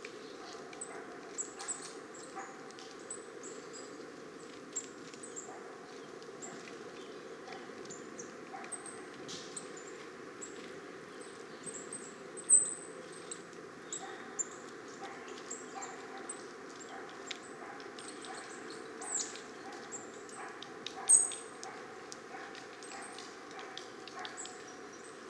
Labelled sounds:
Great Tit (Parus major)